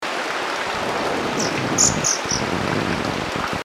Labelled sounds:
Roraiman Flycatcher (Myiophobus roraimae)
- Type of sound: call
- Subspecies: roraimae
- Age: adult
- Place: Uiramutã, State of Roraima, Brazil
- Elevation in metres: 1600
- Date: 2019-12-15 07:00